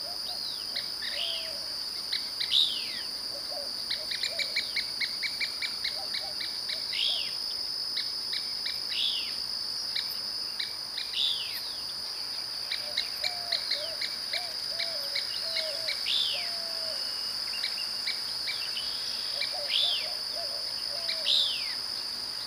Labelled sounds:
Couch's Kingbird (Tyrannus couchii)
- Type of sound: song